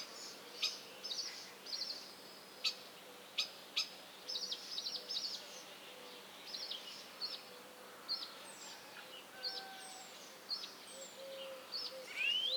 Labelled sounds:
Icterine Warbler (Hippolais icterina)
- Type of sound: song